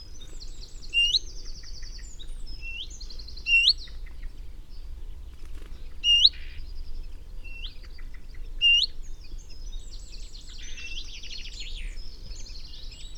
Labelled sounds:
Willow Warbler (Phylloscopus trochilus)
- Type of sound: call